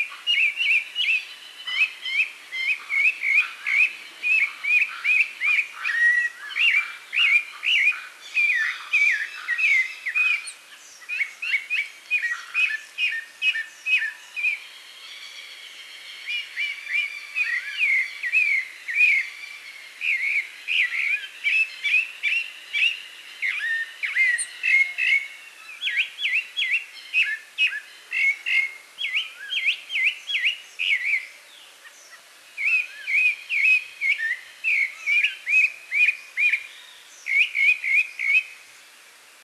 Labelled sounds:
Pale-breasted Thrush (Turdus leucomelas)
- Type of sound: song